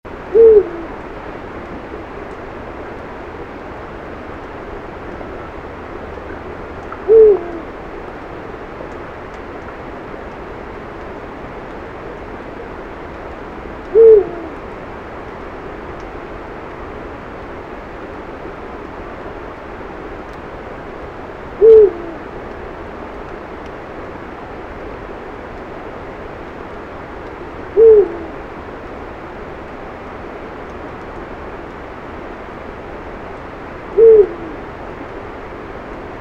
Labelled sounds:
Eurasian Eagle-Owl (Bubo bubo)
- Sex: male
- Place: Tresminas, Vila Pouca de Aguiar, Vila Real, Portugal
- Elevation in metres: 600
- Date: 2015-12-14 18:00